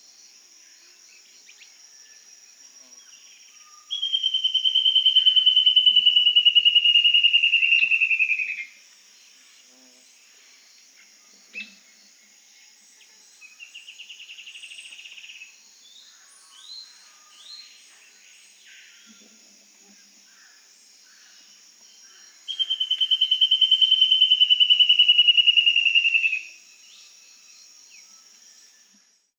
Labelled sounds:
White-browed Antbird (Myrmoborus leucophrys)
- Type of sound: song